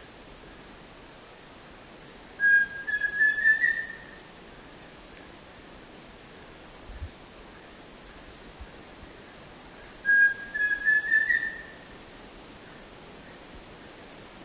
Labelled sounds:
Pheasant Cuckoo (Dromococcyx phasianellus)
- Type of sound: song